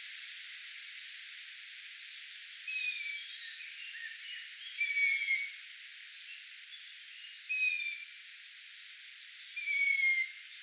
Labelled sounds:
Long-eared Owl (Asio otus)
- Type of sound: begging call